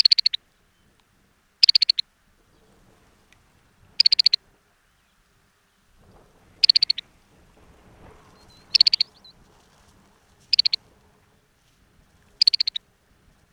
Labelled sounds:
Smith's Longspur (Calcarius pictus)
- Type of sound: call